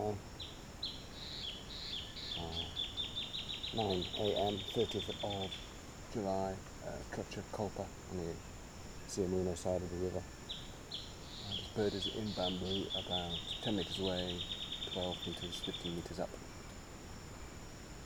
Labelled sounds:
Striated Antbird (Drymophila devillei)
- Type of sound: song